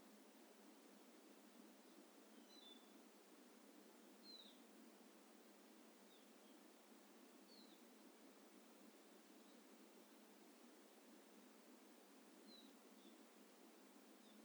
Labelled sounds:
Eurasian Siskin (Spinus spinus)
- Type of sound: call